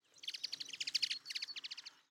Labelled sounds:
Common Linnet (Linaria cannabina)
- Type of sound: flight call
- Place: Tudela (near Arguedas), Navarre, Navarre, Spain
- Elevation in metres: 300
- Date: 2022-04-12 09:30